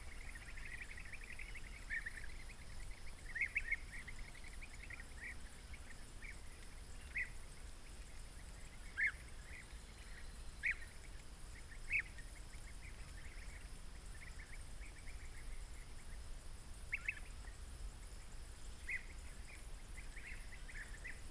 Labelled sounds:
European Bee-eater (Merops apiaster)